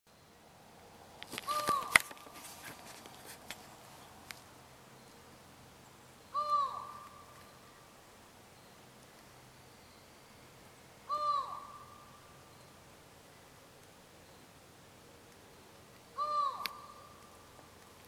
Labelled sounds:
Collared Forest Falcon (Micrastur semitorquatus)
- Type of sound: call
- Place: Santa Bárbara Ecological Station, São Paulo, Brazil
- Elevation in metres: 650
- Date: 2013-02-12 17:17
- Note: ID certainty 100%. Natural Vocalization